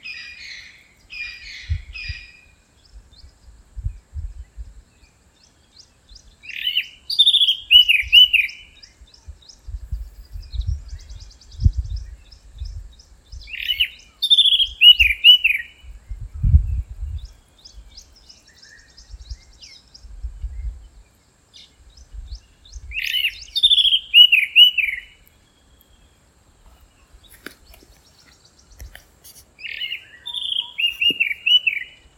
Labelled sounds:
White-throated Robin-Chat (Cossypha humeralis)
- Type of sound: song